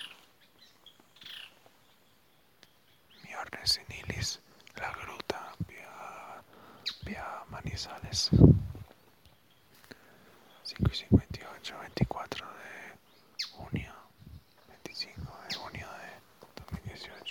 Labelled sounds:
Ash-colored Tapaculo (Myornis senilis)